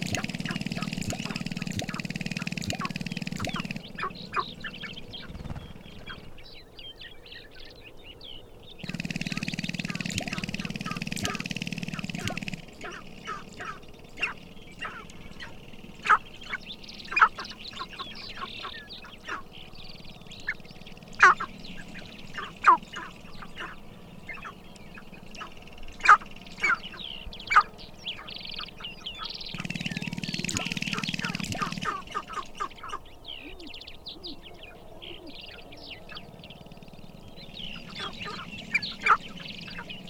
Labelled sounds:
Sharp-tailed Grouse (Tympanuchus phasianellus)